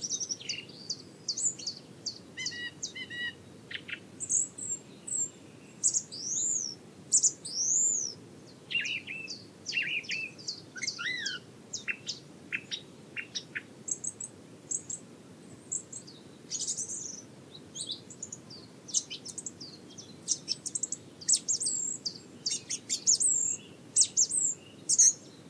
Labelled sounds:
Song Thrush (Turdus philomelos)
- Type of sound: song